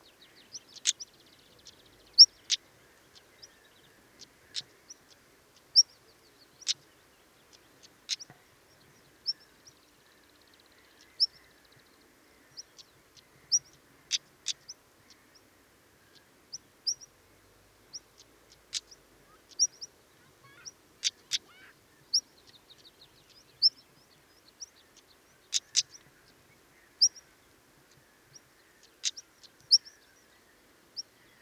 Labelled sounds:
European Stonechat (Saxicola rubicola)
- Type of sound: call